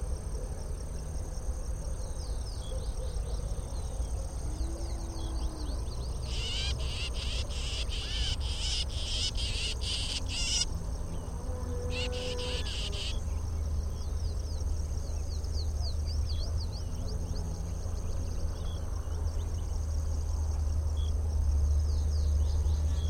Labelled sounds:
Loggerhead Shrike (Lanius ludovicianus)
- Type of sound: song